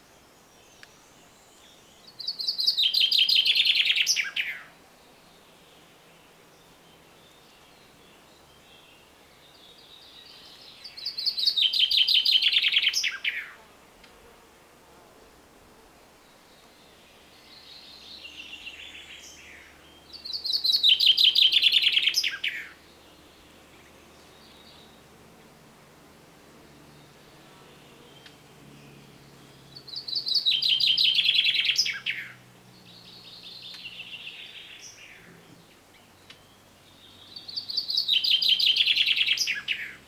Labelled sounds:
Common Chaffinch (Fringilla coelebs)
- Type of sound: song